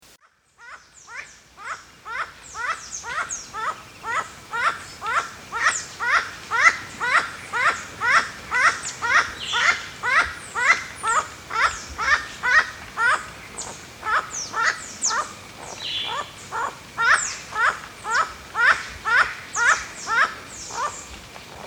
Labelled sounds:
Groove-billed Toucanet (Aulacorhynchus sulcatus)
- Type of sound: call
- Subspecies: calorhynchus
- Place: Parque Nacional Yacambú, Lara, Venezuela
- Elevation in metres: 1600